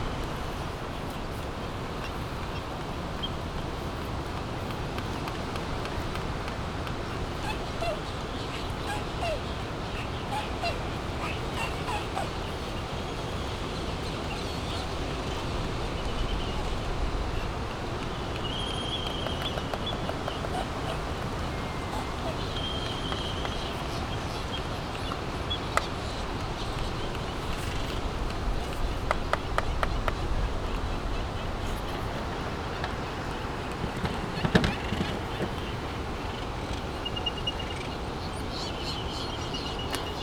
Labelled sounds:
Laysan Albatross (Phoebastria immutabilis)
- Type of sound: display
- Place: Sand Island Midway Atoll, United States
- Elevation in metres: 10
- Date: 2012-03-20